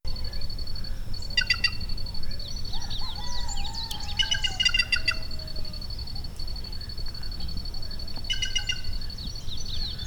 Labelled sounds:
White-naped Jay (Cyanocorax cyanopogon)
- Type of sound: call
- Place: Brasília, Distrito Federal, Brazil
- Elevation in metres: 950
- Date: 2016-12-04 07:18
- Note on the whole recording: multiple recordings separated by 1s intervals